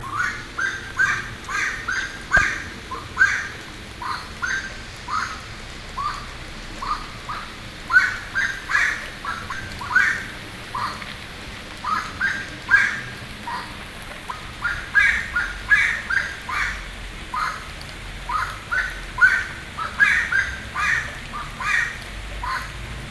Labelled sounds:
Slaty-breasted Wood Rail (Aramides saracura)
- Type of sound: call, song
- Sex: female, male
- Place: Nova Veneza, Santa Catarina, Brazil
- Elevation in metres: 110
- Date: 2013-02-19 17:30